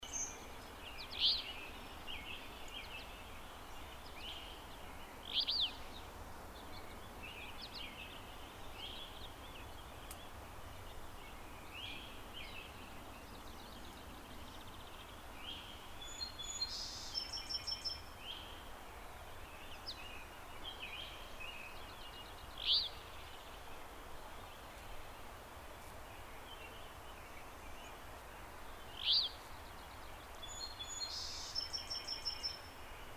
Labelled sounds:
Alder Flycatcher (Empidonax alnorum)
- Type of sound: call, song, zweeoo call
- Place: Elkins Park, PA, United States
- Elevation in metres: 60
- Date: 2015-05-21 07:15